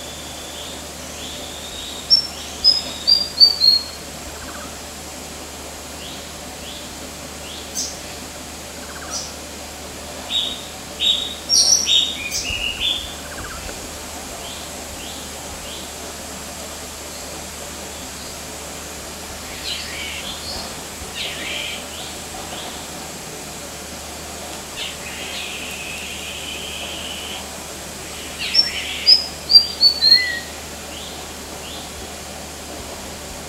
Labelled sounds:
White-throated Fantail (Rhipidura albicollis)
- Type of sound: song